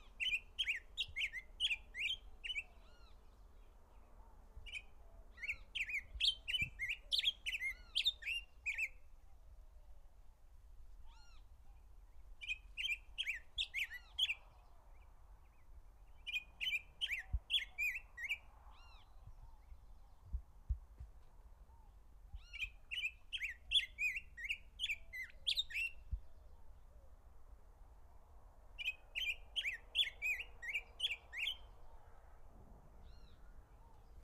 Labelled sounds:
Black-headed Grosbeak (Pheucticus melanocephalus)
- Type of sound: song